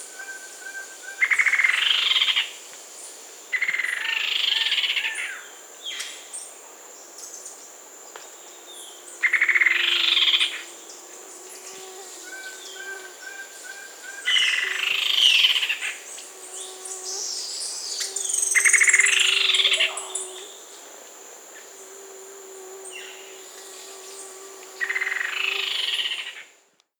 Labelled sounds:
Rusty-winged Antwren (Herpsilochmus frater)
- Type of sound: song
- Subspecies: frater
- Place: Nuevo Mundo, Resguardo Indígena Jardín de la Sierra, Orito, Putumayo, Colombia
- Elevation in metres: 1200
- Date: 2019-01-03 09:30